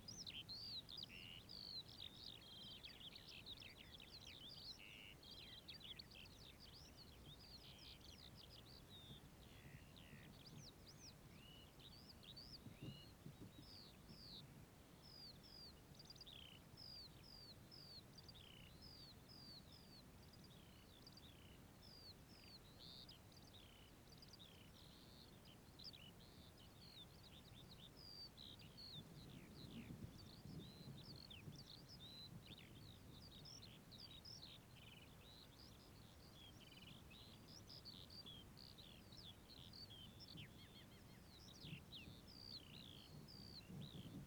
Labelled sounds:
Eurasian Skylark (Alauda arvensis)
- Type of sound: song